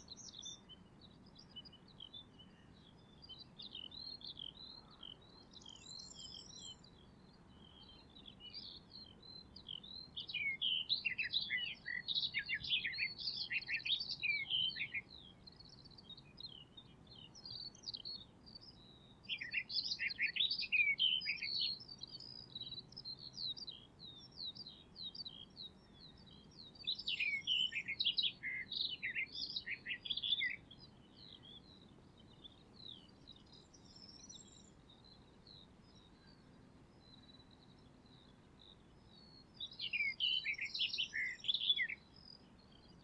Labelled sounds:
Barred Warbler (Curruca nisoria)
- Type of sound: song